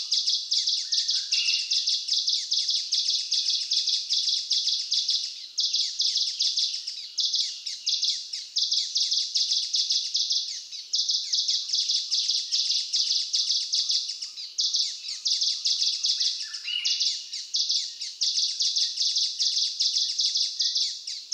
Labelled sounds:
Chapin's Apalis (Apalis chapini)
- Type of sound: song